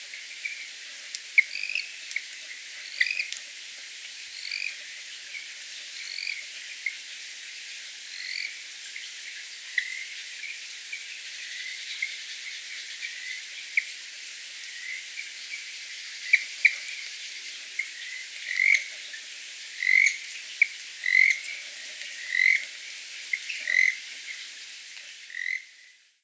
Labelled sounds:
Cliff Chirping Frog (Eleutherodactylus marnockii)
- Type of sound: advertisement call